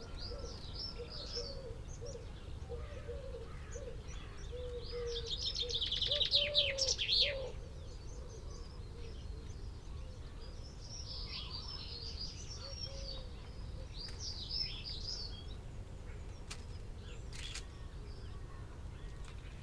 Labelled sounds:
Common Chaffinch (Fringilla coelebs)
- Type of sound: song